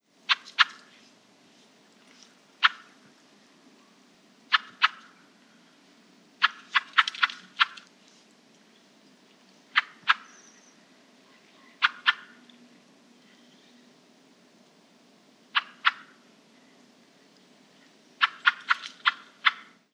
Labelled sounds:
Fieldfare (Turdus pilaris)
- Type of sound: call
- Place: Baggböle, Umeå, Västerbottens län, Sweden
- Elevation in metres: 10
- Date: 2022-02-03 13:00